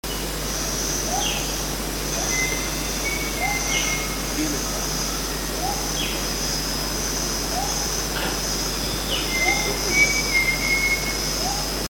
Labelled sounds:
Pavonine Cuckoo (Dromococcyx pavoninus)
- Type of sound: song
- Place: Peru Paucarillo, Rio Orosa, Loreto, Peru
- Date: 1996-08-17